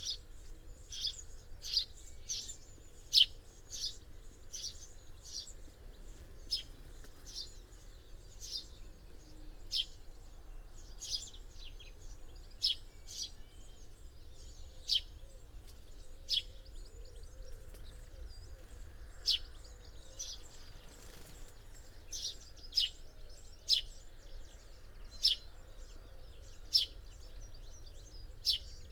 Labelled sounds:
Eurasian Tree Sparrow (Passer montanus)
- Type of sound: call
- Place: Ryedale District (near Helperthorpe), North Yorkshire, England, United Kingdom
- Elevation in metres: 80
- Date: 2017-07-09 07:15